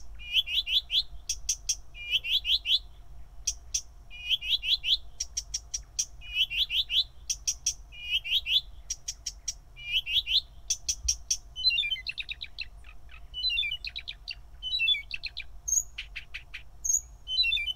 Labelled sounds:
Blyth's Reed Warbler (Acrocephalus dumetorum)